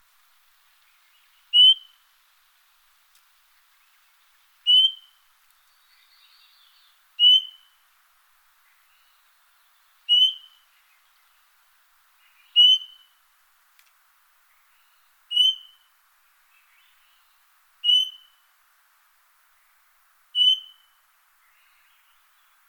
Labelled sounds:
Swainson's Thrush (Catharus ustulatus)
- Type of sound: call
- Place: Grizzly Creek, Kananaskis Trail, Alberta, Canada
- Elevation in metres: 1675
- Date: 2007-06-23 21:33